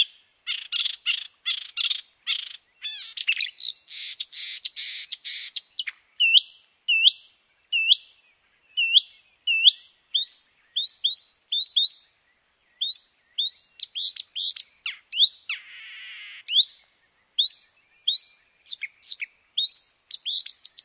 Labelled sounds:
Marsh Warbler (Acrocephalus palustris)